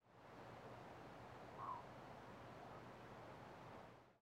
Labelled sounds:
Eurasian Bittern (Botaurus stellaris)
- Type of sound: nocturnal flight call
- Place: Acquapendente, Italy
- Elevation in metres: 400
- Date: 2023-11-15 20:30
- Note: High-pass filter